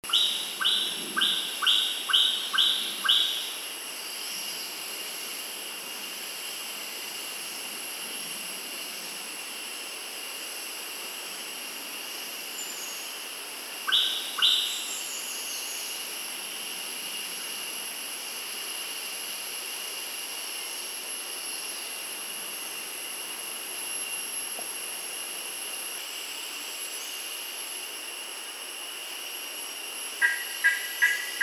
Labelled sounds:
Greater Racket-tailed Drongo (Dicrurus paradiseus)
- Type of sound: song
- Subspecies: microlophus
- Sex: male
- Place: Tioman, road to Juara, Malaysia
- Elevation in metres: 280
- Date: 2013-09-29 07:38
- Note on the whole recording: The subspecies on Tioman is not really clear. Wells (Birds of the Thai-Malay Peninsula) discusses this in some detail. Two cuts joined together